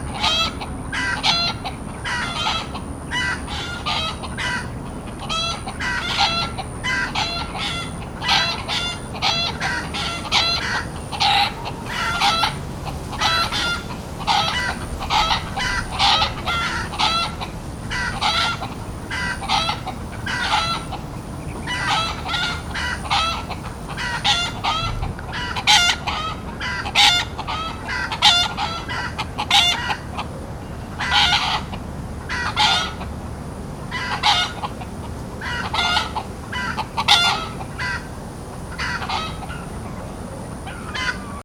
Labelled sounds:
Red Junglefowl (Gallus gallus)
- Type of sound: call